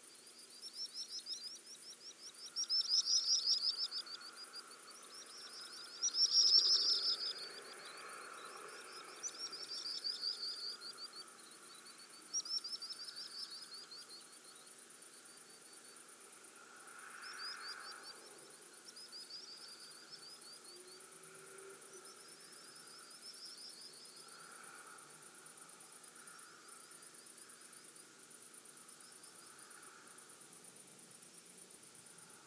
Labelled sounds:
Common Sandpiper (Actitis hypoleucos)
- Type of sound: flight call